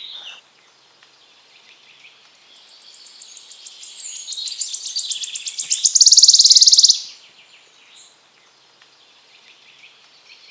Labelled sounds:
Wood Warbler (Phylloscopus sibilatrix)